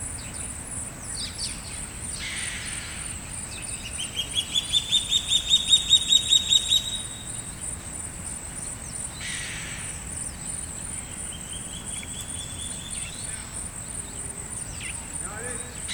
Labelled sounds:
Gabar Goshawk (Micronisus gabar)
- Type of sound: call